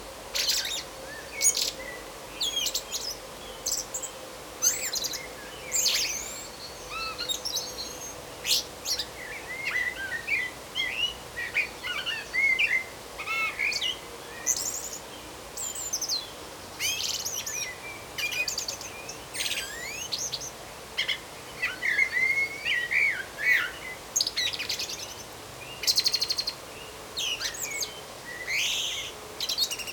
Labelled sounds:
Common Blackbird (Turdus merula)
- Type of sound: subsong
- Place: Gmina Turawa (near Zawada), województwo opolskie, Poland
- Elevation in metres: 160
- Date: 2022-03-24 18:00